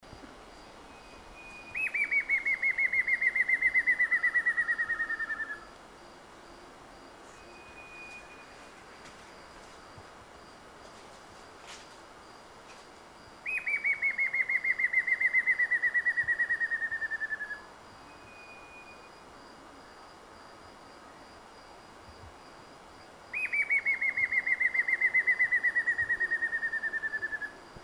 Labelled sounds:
Brown-headed Paradise Kingfisher (Tanysiptera danae)
- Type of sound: song
- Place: Varirata National Park, National Capital District, Papua New Guinea
- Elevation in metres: 700
- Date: 2009-07-01 09:00